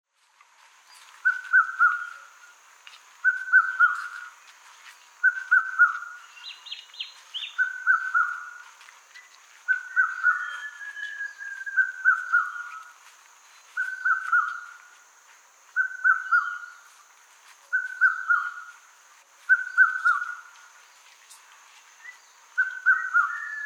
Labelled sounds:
Red-chested Cuckoo (Cuculus solitarius)
- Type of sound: song
- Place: Kirimia, Semuliki National Park, Bundibugyo, Western Region, Uganda
- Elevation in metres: 700
- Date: 2015-03-09 09:04